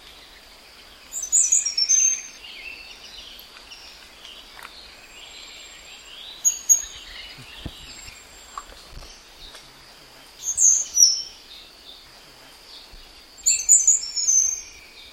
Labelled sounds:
Damar Flycatcher (Ficedula henrici)
- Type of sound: song